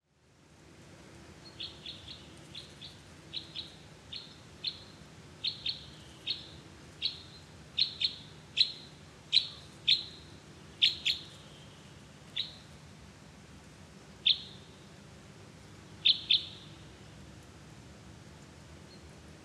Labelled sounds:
Red Crossbill (Loxia curvirostra)
- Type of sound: flight call
- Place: Kåddis, Umeå, Västerbottens län, Sweden
- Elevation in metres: 60
- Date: 2023-07-14 09:30
- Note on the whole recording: SNR 44dB (ISO/ITU). Call type N4/C